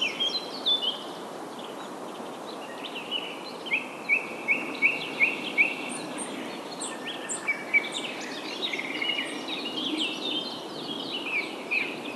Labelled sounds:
Song Thrush (Turdus philomelos)
- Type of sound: song